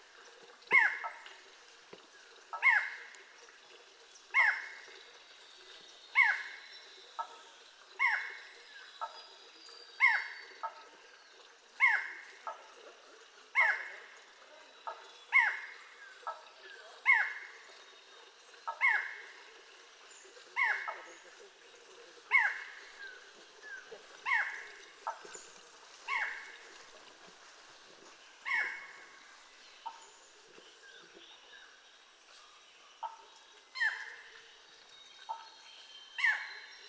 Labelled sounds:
Barred Forest Falcon (Micrastur ruficollis)
- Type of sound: song